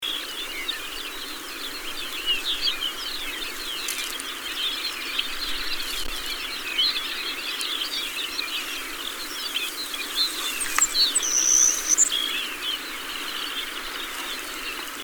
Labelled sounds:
Lapland Longspur (Calcarius lapponicus)
- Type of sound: call, song
- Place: Humboldt, SK, Canada
- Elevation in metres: 450
- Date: 2013-05-07 09:28